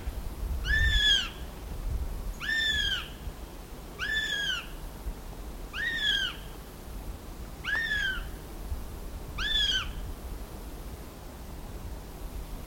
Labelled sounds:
Sichuan Jay (Perisoreus internigrans)
- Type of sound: call